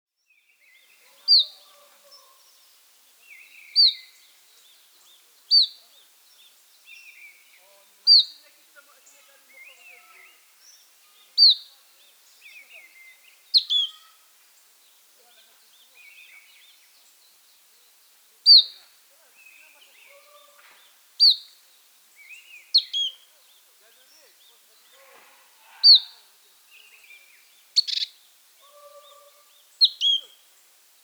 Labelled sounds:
Coal Tit (Periparus ater)
- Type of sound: call
- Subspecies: atlas
- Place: Oukaimeden, Morocco
- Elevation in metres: 2375
- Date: 2014-03-14 11:45